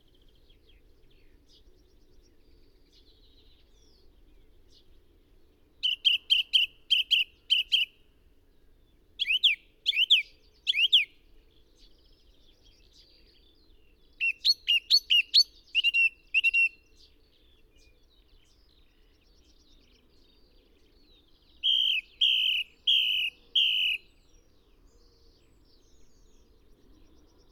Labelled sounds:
Song Thrush (Turdus philomelos)
- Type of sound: song